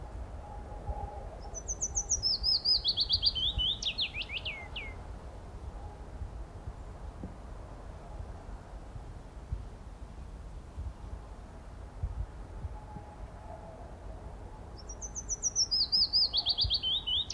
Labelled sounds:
Willow Warbler (Phylloscopus trochilus)
- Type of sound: song
- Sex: male
- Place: Wadden Sea National Park (near Rømø), Tønder Municipality, Region of Southern Denmark, Denmark
- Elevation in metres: 0
- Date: 2021-07-16 17:00